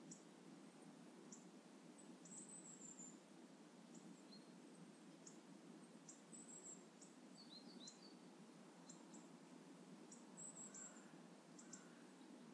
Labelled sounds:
Goldcrest (Regulus regulus)
- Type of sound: call